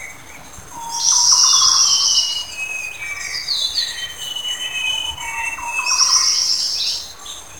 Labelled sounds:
Green Broadbill (Calyptomena viridis)
- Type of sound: song
- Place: Johor (near Mersing), Johor, Malaysia
- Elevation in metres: 0
- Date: 2017-08-19 08:13